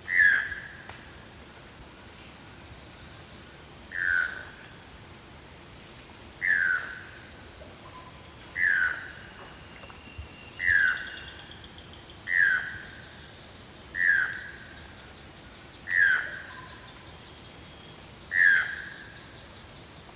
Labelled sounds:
Channel-billed Toucan (Ramphastos vitellinus)
- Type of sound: song